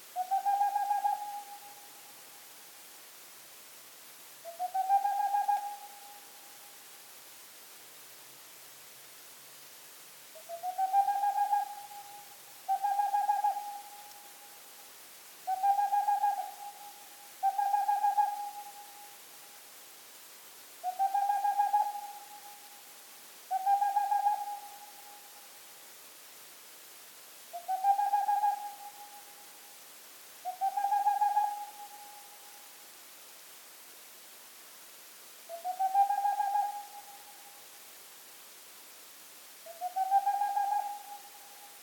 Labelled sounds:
Boreal Owl (Aegolius funereus)
- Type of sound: song